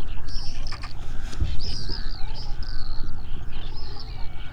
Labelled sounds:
Pacific Swift (Apus pacificus)
- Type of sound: flight call
- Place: Högönö-Taranaiin-Hüree, Rashaant, Bulgan, Mongolia
- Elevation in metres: 1300
- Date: 2023-06-01 17:09